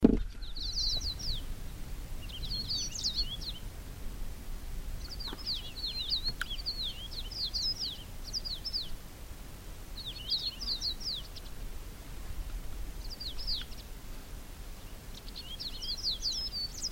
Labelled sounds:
Yellow-fronted Canary (Crithagra mozambica)
- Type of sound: call
- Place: Bedford, Eastern Cape, South Africa
- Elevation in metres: 650
- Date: 2014-08-03 08:00